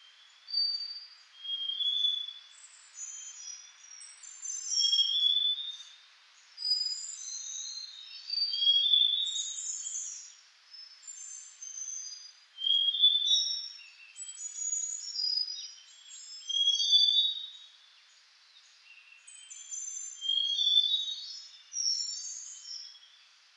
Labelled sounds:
Pygmy Cupwing (Pnoepyga pusilla)
- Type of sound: song